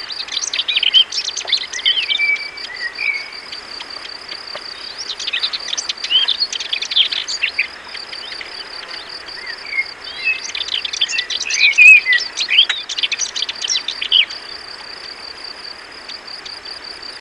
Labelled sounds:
Eastern Subalpine Warbler (Curruca cantillans)